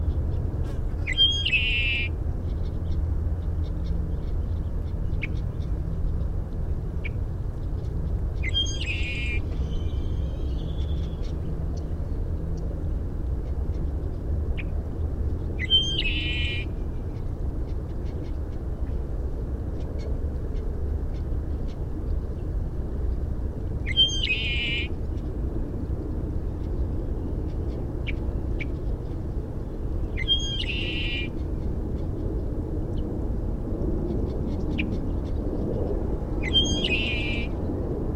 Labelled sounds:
Red-winged Blackbird (Agelaius phoeniceus)
- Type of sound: song
- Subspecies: gubernator
- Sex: male
- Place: Nabor Carillo, Estado de México, Mexico
- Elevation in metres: 2200
- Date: 2016-04-11 15:00